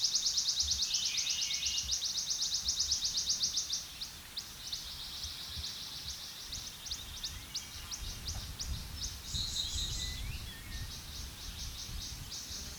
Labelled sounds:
Siberian Blue Robin (Larvivora cyane)
- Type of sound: song